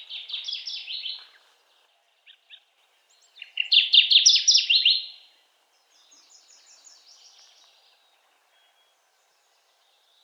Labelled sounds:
Kirtland's Warbler (Setophaga kirtlandii)
- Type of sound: song